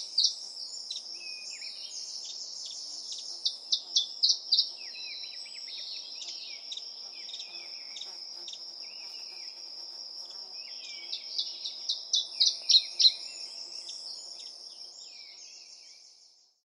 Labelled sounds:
Iberian Chiffchaff (Phylloscopus ibericus)